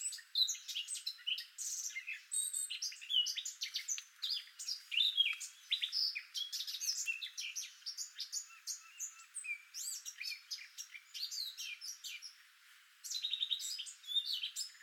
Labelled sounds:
Eurasian Blackcap (Sylvia atricapilla)
- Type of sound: song